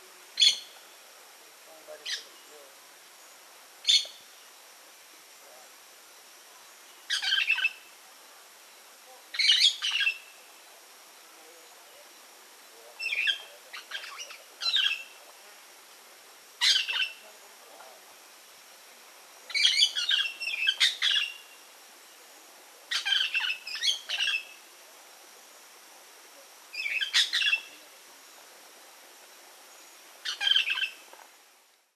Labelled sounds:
Brown-hooded Parrot (Pyrilia haematotis)
- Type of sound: call